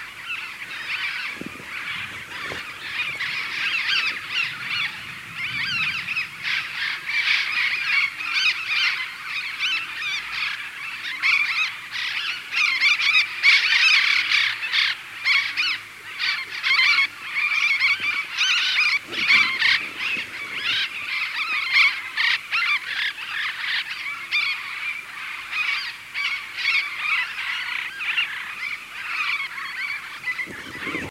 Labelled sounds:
Yellow-eared Parrot (Ognorhynchus icterotis)
- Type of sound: perched and flying birds at roost